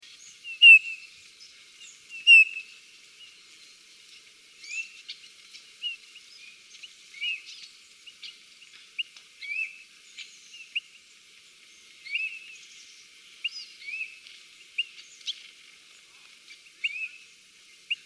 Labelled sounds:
Eurasian Bullfinch (Pyrrhula pyrrhula)
- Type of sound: call
- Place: Källedalen, Fröstorp, Tibro, Västergötland, Sweden
- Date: 2006-08-25